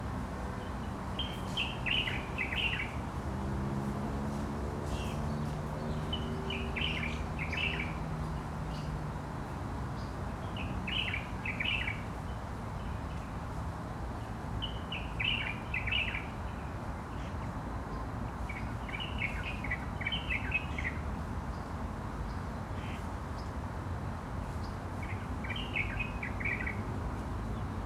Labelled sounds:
Light-vented Bulbul (Pycnonotus sinensis)
- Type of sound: song
- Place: Zhaomushan Forest Park, Chongqing, Chongqing, China
- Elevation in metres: 300
- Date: 2022-05-29 18:04